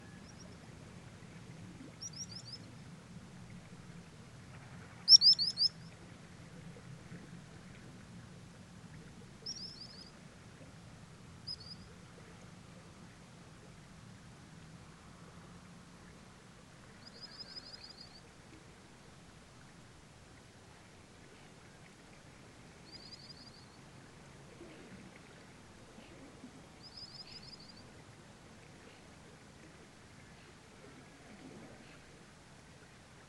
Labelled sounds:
Common Sandpiper (Actitis hypoleucos)
- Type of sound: nocturnal flight call
- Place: Ballyvoge, Cork, County Cork, Ireland
- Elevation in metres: 50
- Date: 2022-07-14 02:00